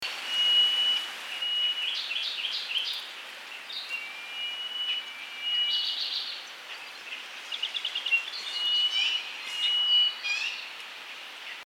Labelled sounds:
Little Grassbird (Poodytes gramineus)
- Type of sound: song
- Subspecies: goulburni
- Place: Lake Wendouree, Ballarat City, Victoria, Australia
- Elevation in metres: 440
- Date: 2015-10-16 15:37